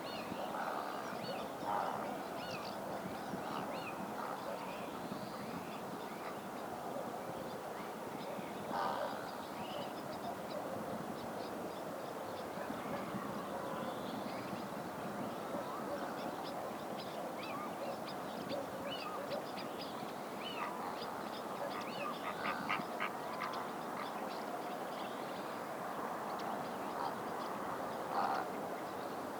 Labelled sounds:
Greater Flamingo (Phoenicopterus roseus)
- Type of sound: call
- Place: Mexilhoeira Grande, Portimão, Faro, Portugal
- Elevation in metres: 0
- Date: 2019-07-02 08:00
- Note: low grunting noises of a rather distant group of birds